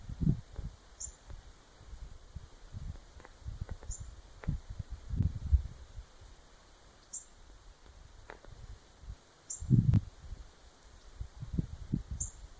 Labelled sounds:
Northern Cardinal (Cardinalis cardinalis)
- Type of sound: call
- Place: Cliff, Grant County, New Mexico, United States
- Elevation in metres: 1400
- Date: 2016-02-06 09:30
- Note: ampilfied, noise reduced, 'tink' call